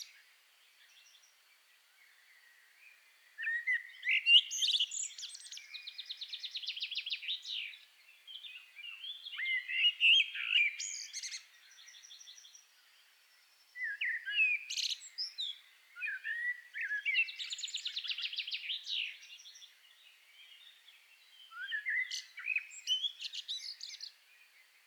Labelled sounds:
Common Blackbird (Turdus merula)
- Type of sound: song